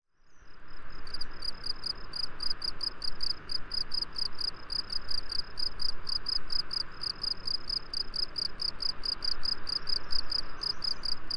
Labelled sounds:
Field Cricket (Gryllus campestris)
- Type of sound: calling song
- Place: Ripollès (near El Catllar), Girona, Catalunya, Spain
- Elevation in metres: 1500
- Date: 2018-06-08 14:00